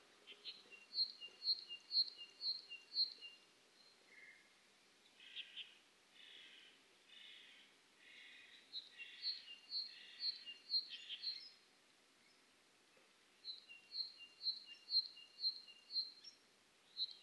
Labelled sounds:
Forest Wagtail (Dendronanthus indicus)
- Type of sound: song